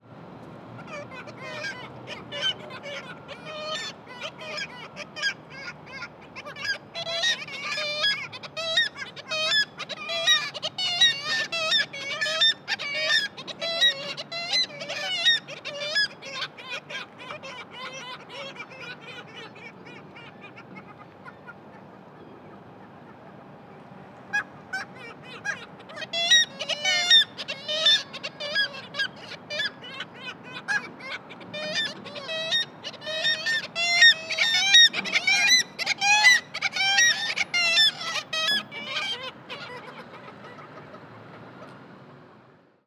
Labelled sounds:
Black-legged Kittiwake (Rissa tridactyla)
- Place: Tromsø, Tromsø, Troms og Finnmark, Norway
- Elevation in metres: 10
- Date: 2023-05-16 09:00